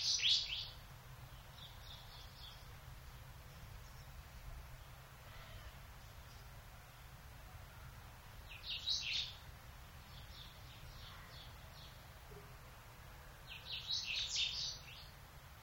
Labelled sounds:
House Bunting (Emberiza sahari)
- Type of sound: song